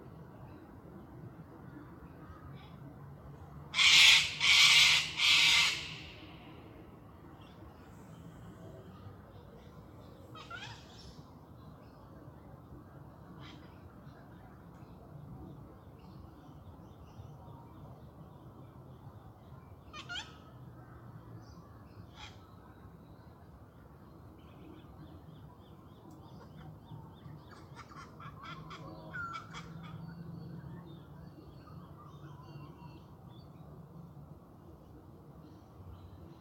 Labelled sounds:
Sulphur-crested Cockatoo (Cacatua galerita)
- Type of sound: call